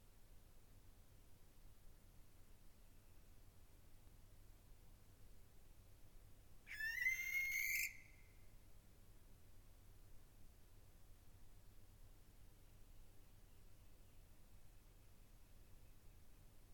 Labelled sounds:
Western Barn Owl (Tyto alba)
- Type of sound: nocturnal flight call
- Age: adult
- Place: Coudray, Mayenne, Pays de la Loire, France
- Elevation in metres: 70
- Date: 2020-04-22 03:00